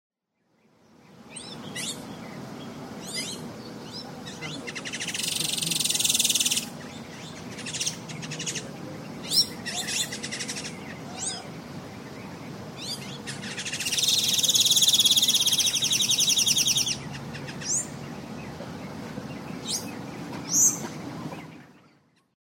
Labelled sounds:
Yellow-winged Tanager (Thraupis abbas)
- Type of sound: call, song
- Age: adult
- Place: Colonia Lomas del Toncontin, Tegucigalpa, Francisco Morazán, Honduras
- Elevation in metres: 1000
- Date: 2022-09-05 08:00
- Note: 4 individuos interactuando simultaneamente